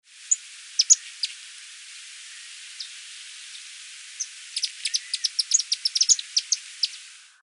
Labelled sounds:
White-bellied Tyrannulet (Serpophaga munda)
- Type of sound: song
- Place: Santivaðez, Cochabamba, Bolivia
- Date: 2000-09-24